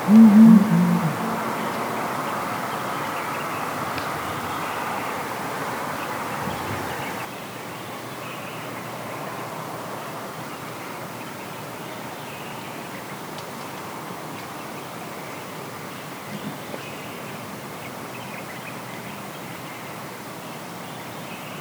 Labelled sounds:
Blakiston's Fish Owl (Bubo blakistoni)
- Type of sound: song